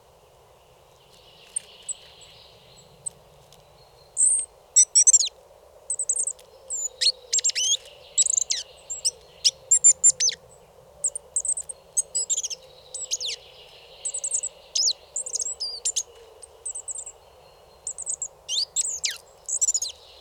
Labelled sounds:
Goldcrest (Regulus regulus)